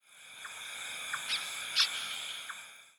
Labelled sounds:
Pin-tailed Snipe (Gallinago stenura)
- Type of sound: call
- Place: Sumatra, Kabupaten Pelalawan, Riau, Indonesia
- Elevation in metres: 10
- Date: 2019-03-14 20:00
- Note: Large flock of pin-tailed snipe resting on an empty field HPF Normalize = -3dB